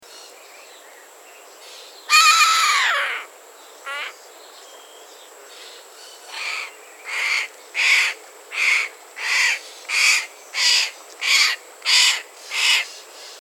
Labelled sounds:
Black Caracara (Daptrius ater)
- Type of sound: call
- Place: Rio Caura south of Maripa, Bolivar, Venezuela
- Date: 2007-01-05 12:15
- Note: from a perched bird